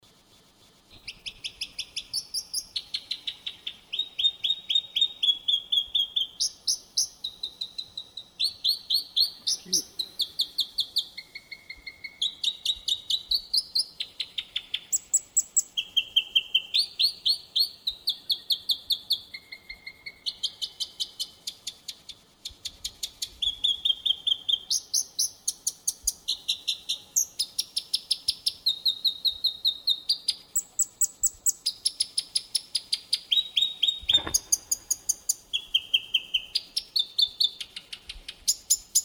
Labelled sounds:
South Island Robin (Petroica australis)
- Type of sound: song
- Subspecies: australis
- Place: Gunn Lake Nature Trail, Fiordland National Park, Southland District, Southland, New Zealand
- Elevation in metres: 480
- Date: 2012-11-18 16:09